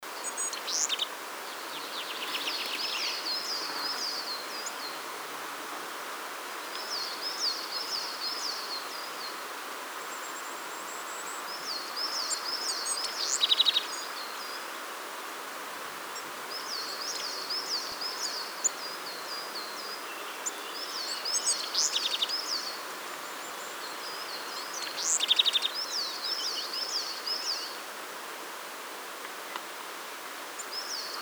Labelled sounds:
Willow Tit (Poecile montanus)
- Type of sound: call, hostile song, song
- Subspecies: montanus
- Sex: male
- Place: Lutowiska, Bieszczady County, Podkarpackie Voivodeship, Poland
- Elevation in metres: 700
- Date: 2013-06-01 15:20
- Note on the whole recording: Hostile song to Common Firecrest (Regulus ignicapilla) 2:44.284 ; 1:39.614 trying to feed on exact spruce - "overtaken" by Willow Tit. The bird using the Firecrest mothives - imitating them to expel the intruder giving the message "here is similar bird" - was effective - the motive is on the beginning of recording and ie. 0:12.637 ; 0:21.266 ; 0:31.453 ; 1:01.596 ; 1:08.000 ; 1:20.445